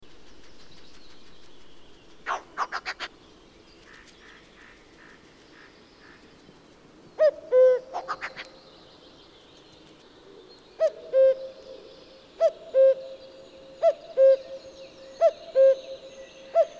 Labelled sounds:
Common Cuckoo (Cuculus canorus)
- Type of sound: flight call, song, song and flight call
- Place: Sweden Dyängsmossen, Tibro, Västergötland, Sweden
- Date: 2010-05-20 18:31